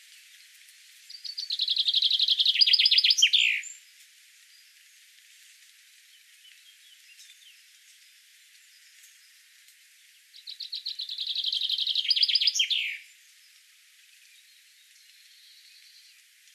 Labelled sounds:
Common Chaffinch (Fringilla coelebs)
- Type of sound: song
- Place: Ersa, Haute-Corse, Corse, France
- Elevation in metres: 340
- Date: 2015-05-12 17:30
- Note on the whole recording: same bird as XC241430